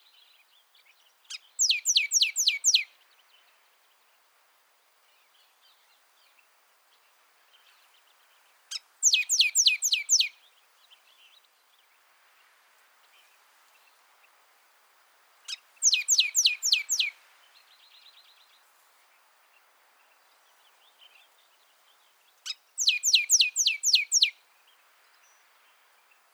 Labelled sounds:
Canyon Towhee (Melozone fusca)
- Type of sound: song